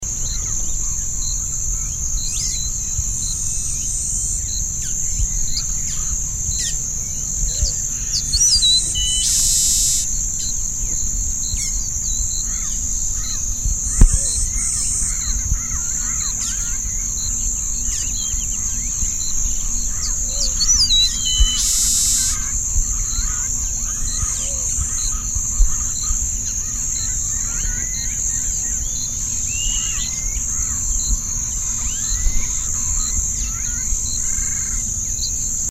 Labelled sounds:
Red-breasted Blackbird (Leistes militaris)
- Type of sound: song
- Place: Trinidad, Casanare, Colombia
- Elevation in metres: 300
- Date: 2011-06-12 08:00